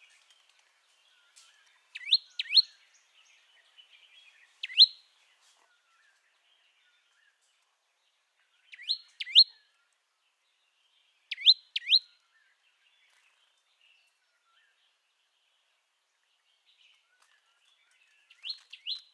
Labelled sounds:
Common Tailorbird (Orthotomus sutorius)
- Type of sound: call